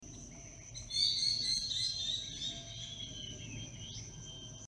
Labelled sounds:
Maroon Woodpecker (Blythipicus rubiginosus)
- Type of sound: song
- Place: Taman Negara National Park, Malaysia
- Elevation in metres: 110
- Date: 2018-08-04 07:00